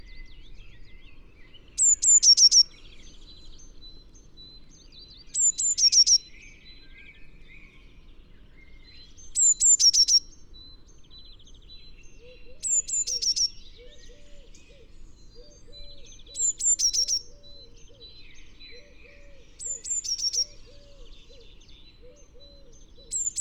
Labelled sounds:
Eurasian Blue Tit (Cyanistes caeruleus)
- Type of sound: call
- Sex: male
- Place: Ryedale District (near Helperthorpe), North Yorkshire, England, United Kingdom
- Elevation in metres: 80
- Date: 2014-04-08 06:03